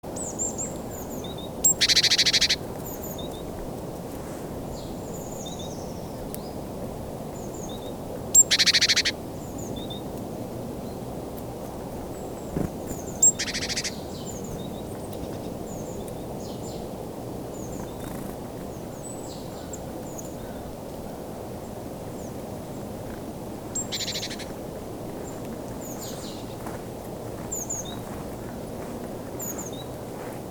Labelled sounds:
Great Tit (Parus major)
- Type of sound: call, imitation
- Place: Cheboksary, gorod Cheboksary, Республика Чувашская - Чувашия, Russian Federation
- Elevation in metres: 190
- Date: 2015-03-07 08:00